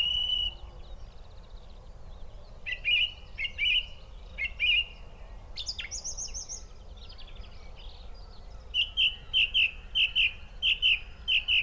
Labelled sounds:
Song Thrush (Turdus philomelos)
- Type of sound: song